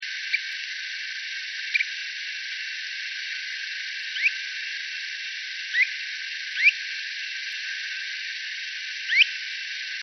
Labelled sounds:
Javan Plover (Charadrius javanicus)
- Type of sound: call
- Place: Semarang, Central Java, Indonesia
- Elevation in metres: 0
- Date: 2006-08-06 16:30